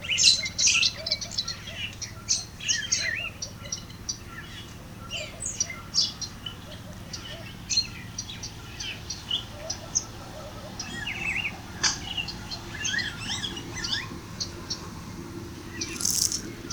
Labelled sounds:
Greater Blue-eared Starling (Lamprotornis chalybaeus)